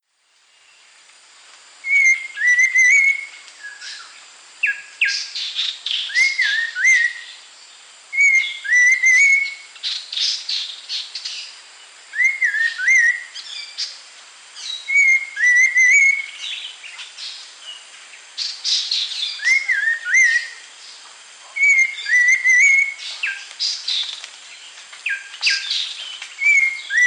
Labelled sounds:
Abbott's Babbler (Malacocincla abbotti)
- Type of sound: song
- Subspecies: olivacea
- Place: Central Catchment Nature Reserve, Singapore
- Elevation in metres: 60
- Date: 2019-07-20 11:00